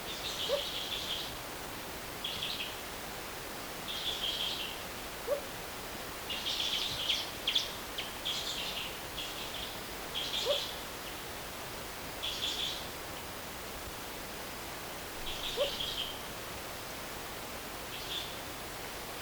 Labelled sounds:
Pitta-like Ground Roller (Atelornis pittoides)
- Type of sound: song